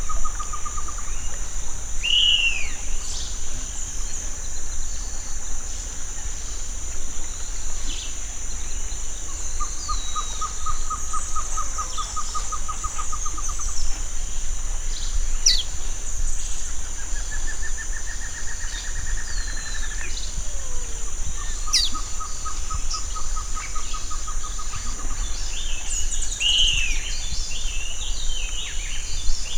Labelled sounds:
Yellow-bellied Elaenia (Elaenia flavogaster)
- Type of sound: call
- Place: Monkey Bay Wildlife Sanctuary, Belize
- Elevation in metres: 30
- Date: 2023-04-26 07:42